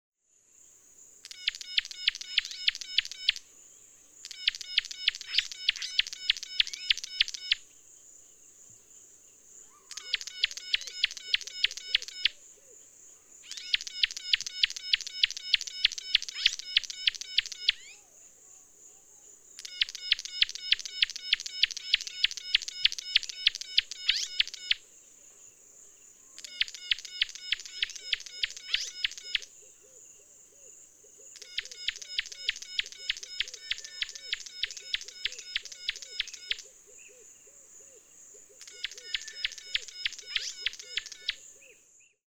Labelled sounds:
Grey-backed Camaroptera (Camaroptera brevicaudata)
- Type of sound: song
- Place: Shakawe River Lodge area, Botswana
- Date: 2016-11-20 17:00